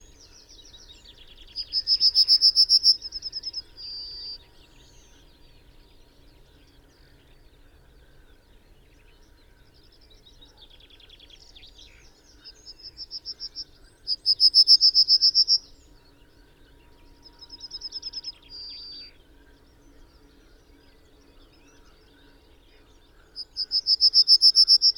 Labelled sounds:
Yellowhammer (Emberiza citrinella)
- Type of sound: song
- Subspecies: citrinella
- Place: Ryedale District, (near Helperthorpe), North Yorkshire, England, United Kingdom
- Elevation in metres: 80
- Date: 2019-06-27 04:40
- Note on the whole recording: Yellowhammer song ... not filtered ... H5 to parabolic ... background noise